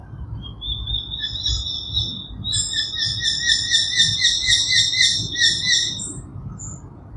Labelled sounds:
Common Kestrel (Falco tinnunculus)
- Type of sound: alarm call, call
- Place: Ramenki (near Moskva), Moskva, Moscow, Russian Federation
- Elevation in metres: 160
- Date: 2020-08-05 13:30
- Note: Probably the bird was near its nest on the edge of the forest. Filtered using Audacity